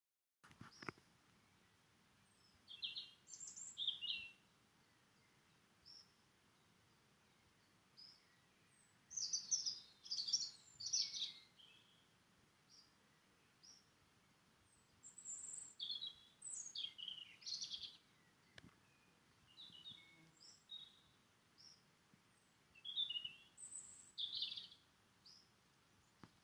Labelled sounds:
European Robin (Erithacus rubecula)
- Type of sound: song
- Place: S.C. Loc. Molino Di Carda, Province of Arezzo, Tuscany, Italy
- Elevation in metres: 700
- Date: 2022-06-12 17:30